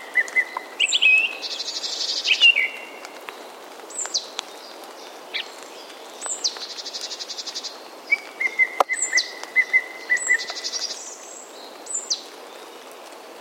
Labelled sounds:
Song Thrush (Turdus philomelos)
- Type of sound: song